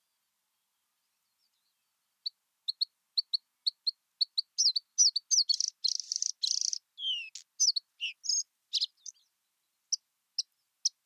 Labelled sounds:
Bluethroat (Luscinia svecica)
- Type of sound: song